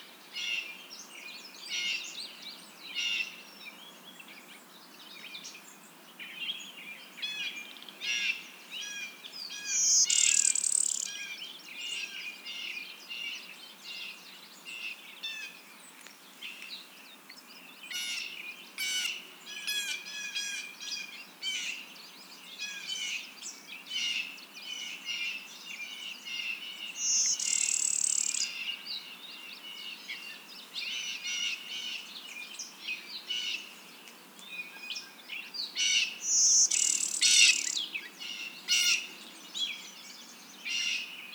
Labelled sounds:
Blue-winged Warbler (Vermivora cyanoptera)
- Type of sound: song